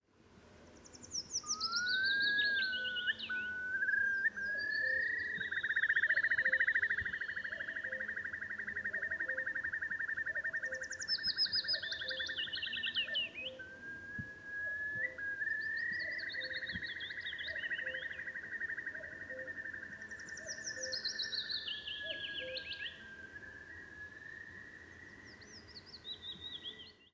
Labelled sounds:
Eurasian Whimbrel (Numenius phaeopus)
- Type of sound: song
- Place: Grundträsket. Lycksele Municipality, Västerbottens län, Sweden
- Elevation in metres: 550
- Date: 2019-06-12 05:00